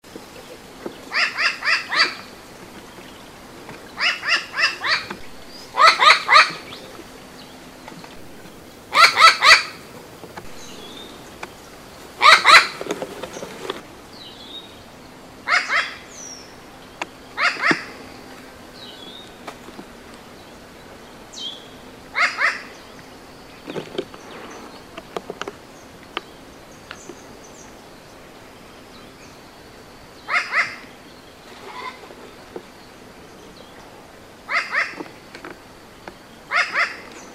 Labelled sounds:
New Caledonian Crow (Corvus moneduloides)
- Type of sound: call
- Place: Farino, New Caledonia, France
- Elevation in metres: 260
- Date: 2015-07-30 09:00